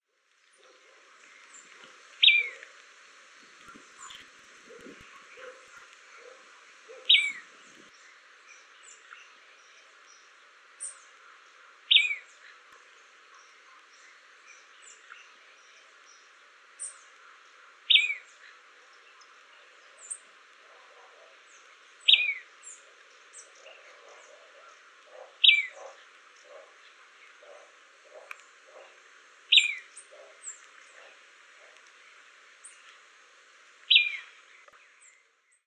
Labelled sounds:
Small-billed Elaenia (Elaenia parvirostris)
- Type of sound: song
- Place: Uberlândia, Minas Gerais, Brazil
- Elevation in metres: 850
- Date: 2017-10-24 11:00
- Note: Voice of one bird of a pair. Gallery forest of the Uberabinha River on one edge of my backyard. Mild noise reduction. Notch filter at 4.700 Hz (river hiss). High pass 1.000 Hz. Low pass 8.000 Hz. All timings original. Normalized